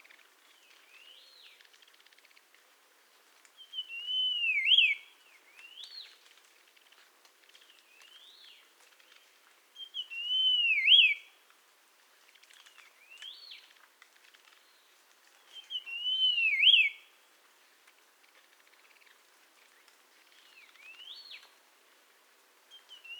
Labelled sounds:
Sunda Bush Warbler (Horornis vulcanius)
- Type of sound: song